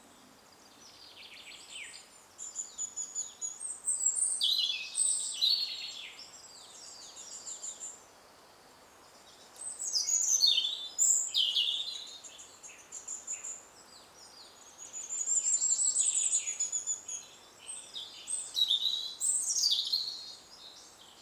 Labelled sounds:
European Robin (Erithacus rubecula)
- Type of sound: song